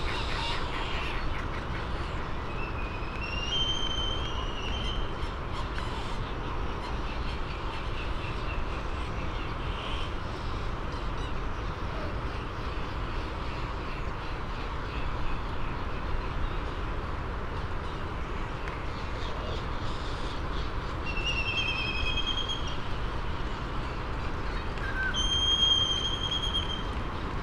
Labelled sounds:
Bonin Petrel (Pterodroma hypoleuca)